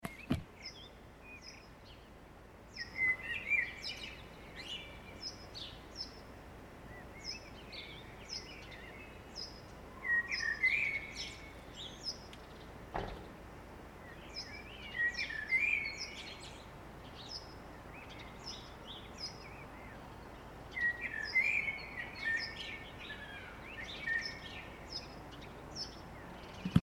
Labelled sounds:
Common Blackbird (Turdus merula)
- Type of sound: song
- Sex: male
- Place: Great Britain (near London), Greater London, England, United Kingdom
- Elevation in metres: 20
- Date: 2020-04-01 08:30
- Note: Recorded from my window of bird in the garden (small with 1 tree and some vegetation) but could not see it. Sounds like a blackbird but am not sure?